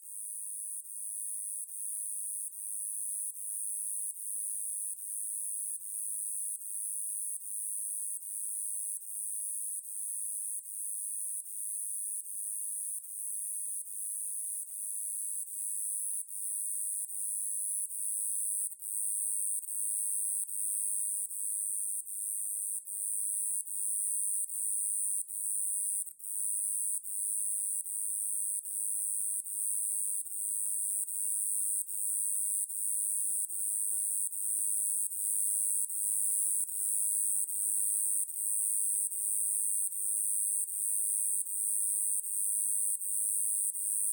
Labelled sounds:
Broad-tipped Conehead (Neoconocephalus triops)
- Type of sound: calling song
- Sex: male
- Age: adult
- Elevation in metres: 20
- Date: 2022-11-23 22:29
- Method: studio recording